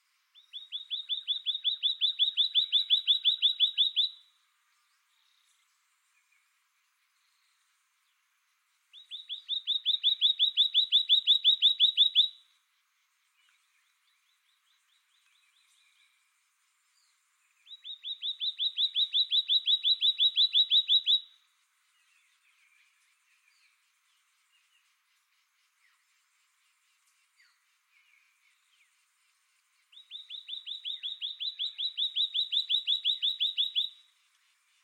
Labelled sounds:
Scrub Greenlet (Hylophilus flavipes)
- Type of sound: song
- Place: Mana Dulce, Tolima, Colombia
- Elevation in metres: 380
- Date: 2017-01-21 09:30